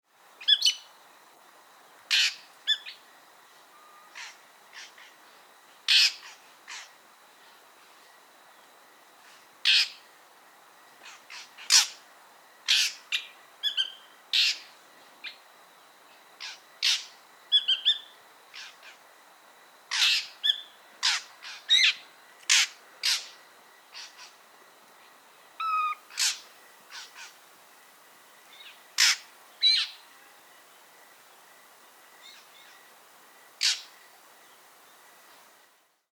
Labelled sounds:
Fork-tailed Drongo (Dicrurus adsimilis)
- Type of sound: call
- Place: Mutinondo Wilderness area, Northern Province, Zambia
- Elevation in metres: 1500
- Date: 2021-05-13